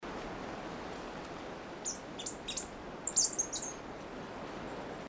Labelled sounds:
Sooty-capped Bush Tanager (Chlorospingus pileatus)
- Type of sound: song
- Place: Cerro Colorado, Comarca Ngobe-Bugle (formerly Chiriqui province), Panama
- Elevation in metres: 1650
- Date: 2012-01-25